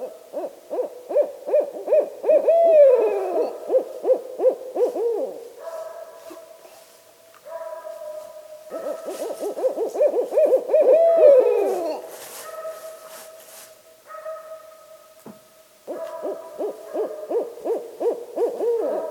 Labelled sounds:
Barred Owl (Strix varia)
- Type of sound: duet